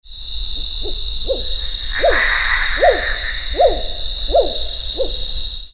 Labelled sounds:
Mottled Owl (Strix virgata)
- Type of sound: song
- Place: San Lorenzo, Sierra Nevada de Santa Marta, Colombia
- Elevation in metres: 2050
- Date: 2010-01-20 18:45
- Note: After playback. Unfortunately only one bout